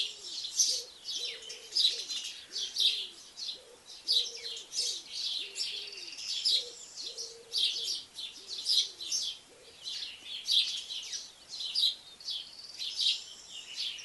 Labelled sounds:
House Sparrow (Passer domesticus)